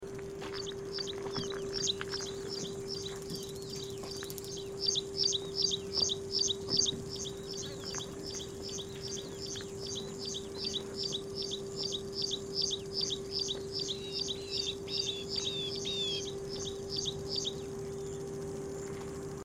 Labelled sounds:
Graceful Prinia (Prinia gracilis)
- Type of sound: song
- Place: Al Saad Lake - SE side, Saudi Arabia
- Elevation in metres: 170
- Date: 2022-08-19 15:00